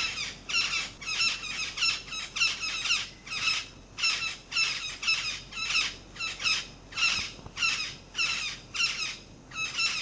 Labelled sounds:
Blue-naped Parrot (Tanygnathus lucionensis)
- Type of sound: call